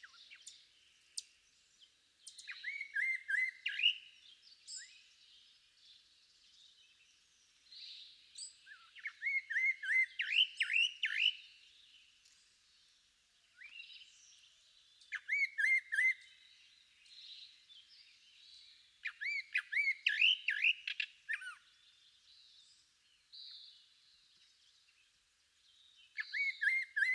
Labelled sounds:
Blue Mockingbird (Melanotis caerulescens)
- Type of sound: song